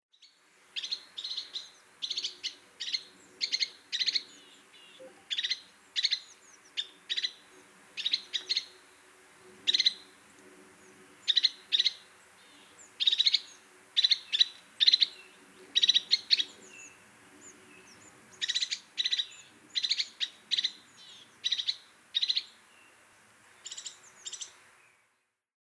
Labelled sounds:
European Crested Tit (Lophophanes cristatus)
- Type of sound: call
- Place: Løten, Hedmark, Norway
- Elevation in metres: 220
- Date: 2013-12-29 13:30